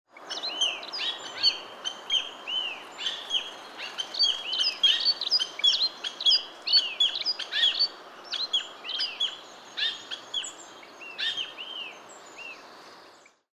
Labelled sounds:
Chilean Flicker (Colaptes pitius)
- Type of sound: song
- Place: Termas de Chillan, VIII Región, Chile
- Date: 2018-12-02 07:00